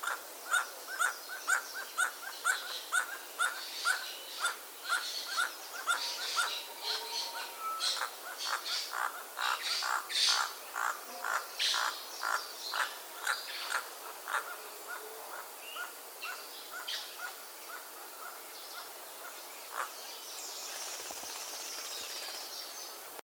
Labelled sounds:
Blue-throated Toucanet (Aulacorhynchus caeruleogularis)
- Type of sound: song